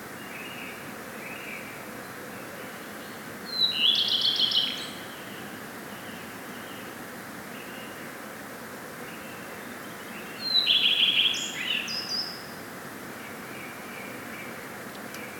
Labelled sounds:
Common Redstart (Phoenicurus phoenicurus)
- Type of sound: song